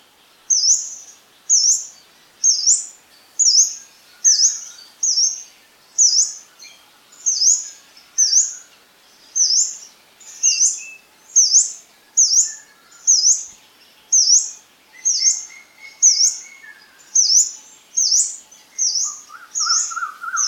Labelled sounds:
Yellow-browed Warbler (Phylloscopus inornatus)
- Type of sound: call
- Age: adult
- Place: Teochew Cemetery Park (near Bangkok), Sathon, Krung Thep Maha Nakhon, Thailand
- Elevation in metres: 0
- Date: 2024-04-08 08:30